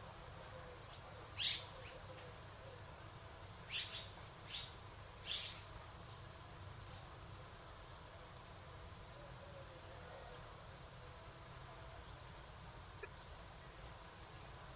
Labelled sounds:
Red-rumped Swallow (Cecropis daurica)